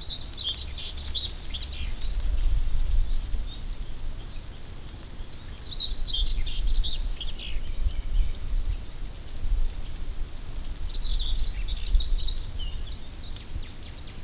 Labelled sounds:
Common Whitethroat (Curruca communis)
- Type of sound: song